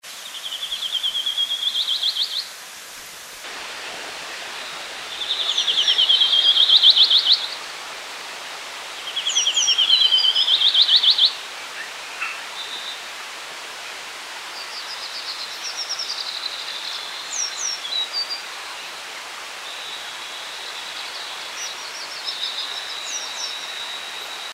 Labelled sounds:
Rand's Warbler (Randia pseudozosterops)
- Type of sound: song
- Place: Andohahela National Park, Manangotsy, Madagascar
- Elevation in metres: 340
- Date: 2013-12-13 11:30
- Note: Not 100%, sounds also like a short song of Stripe-throated Jery which was seen here